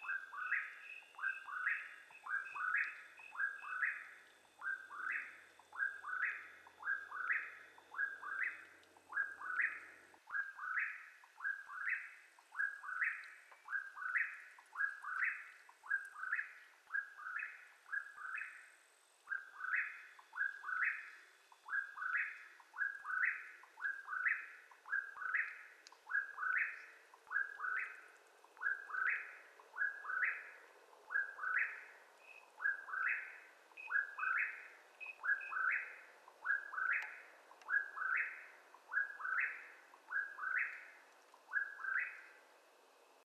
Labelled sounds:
Mexican Whip-poor-will (Antrostomus arizonae)